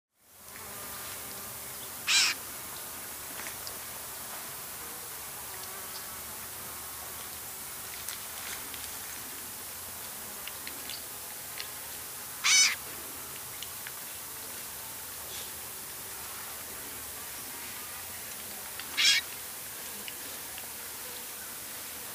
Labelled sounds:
Black-capped Gnatcatcher (Polioptila nigriceps)
- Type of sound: call
- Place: Patagonia Lake SP, Santa Cruz County, Arizona, United States
- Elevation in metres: 1200
- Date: 2016-12-27 12:25
- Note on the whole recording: faint calls